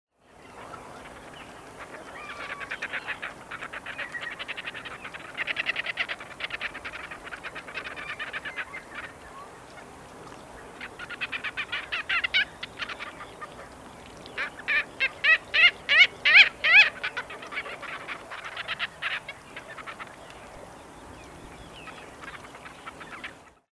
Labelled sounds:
Marbled Godwit (Limosa fedoa)
- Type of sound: call
- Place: J Street Marina, Chula Vista, San Diego Co, California, United States
- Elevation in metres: 0
- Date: 2020-05-26 06:40
- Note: fifty on bay shore